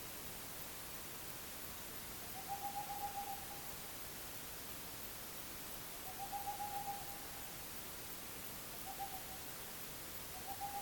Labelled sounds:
Boreal Owl (Aegolius funereus)